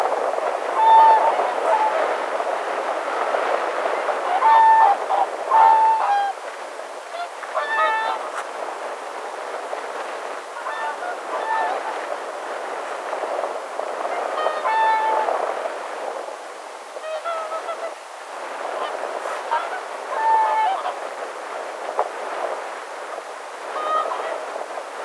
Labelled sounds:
Whooper Swan (Cygnus cygnus)
- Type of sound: alarm call, call
- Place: Eastern Region, Iceland
- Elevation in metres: 800
- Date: 2018-08-05 09:00